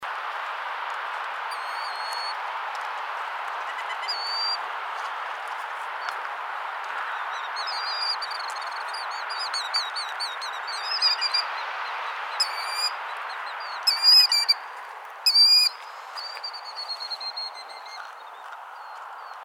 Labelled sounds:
Killdeer (Charadrius vociferus)
- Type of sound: call
- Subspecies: peruvianus
- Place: Ventanilla Beach, Lima dept., Peru
- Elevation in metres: 2
- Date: 2009-08-05 16:55
- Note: Alarm notes from a flying bird (probably one of those that was in XC95720) at the parking lot pools just behind sand dunes from beach